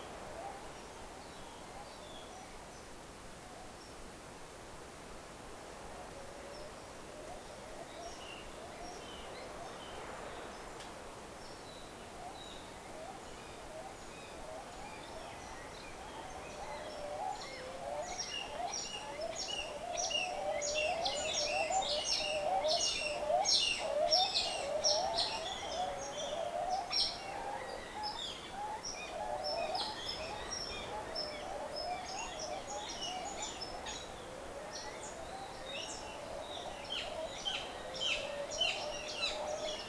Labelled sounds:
Grey-faced Petrel (Pterodroma gouldi)
- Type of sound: flight call